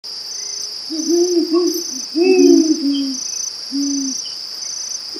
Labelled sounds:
Great Horned Owl (Bubo virginianus)
- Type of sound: song
- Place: Leopoldo de Bulhões - Goiás, Brazil
- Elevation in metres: 1000
- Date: 2018-06-26 17:25